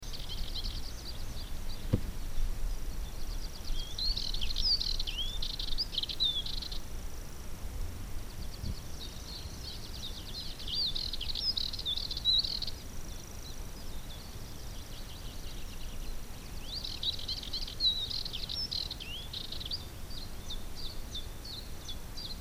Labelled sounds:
Dartford Warbler (Curruca undata)
- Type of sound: song
- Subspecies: dartfordiensis
- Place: Parentis-en-Born, Landes forest, Aquitaine, France
- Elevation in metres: 40
- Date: 2014-04-14 10:00